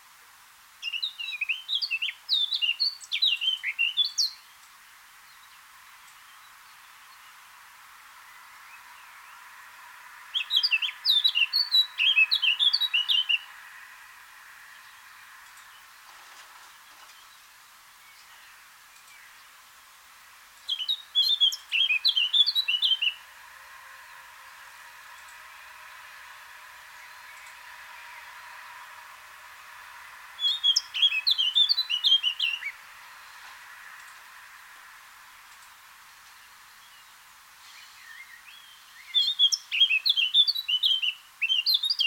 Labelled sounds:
Eurasian Blackcap (Sylvia atricapilla)
- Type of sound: song